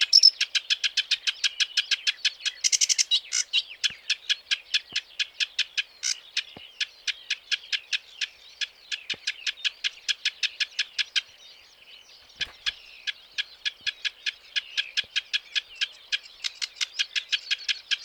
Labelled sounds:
Sedge Warbler (Acrocephalus schoenobaenus)
- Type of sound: song